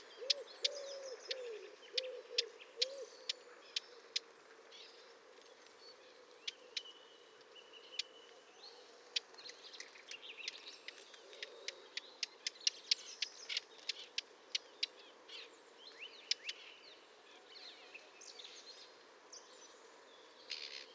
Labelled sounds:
Marsh Warbler (Acrocephalus palustris)